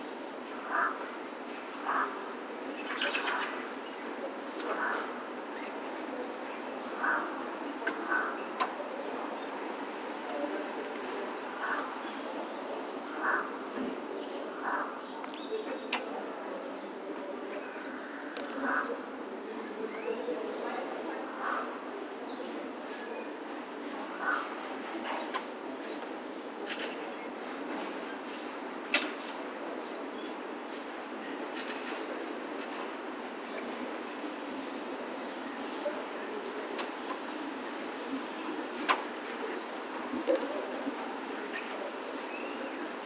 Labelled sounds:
Rook (Corvus frugilegus)
- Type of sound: call